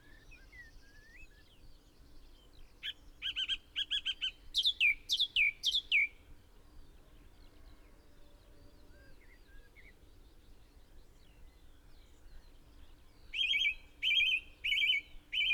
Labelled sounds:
Song Thrush (Turdus philomelos)
- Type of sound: song